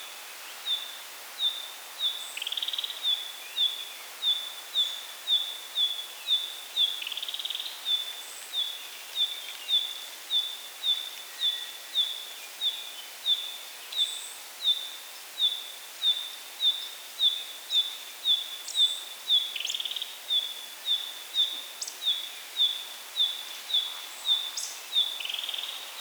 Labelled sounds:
Narcissus Flycatcher (Ficedula narcissina)
- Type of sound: call
- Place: Suburbs of Sapporo, Hokkaido, Japan
- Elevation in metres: 60
- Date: 2024-05-01 18:39